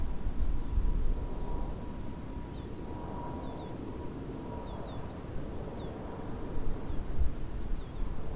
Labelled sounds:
Eurasian Siskin (Spinus spinus)
- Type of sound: flight call
- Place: Noordwijkerhout, Noordwijkerhout, Zuid-Holland, Netherlands
- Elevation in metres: 10
- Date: 2020-09-27 09:00